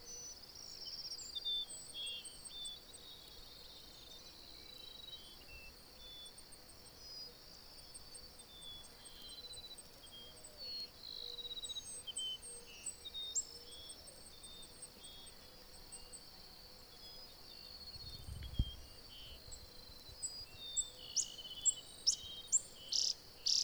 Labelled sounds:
Botteri's Sparrow (Peucaea botterii)
- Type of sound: song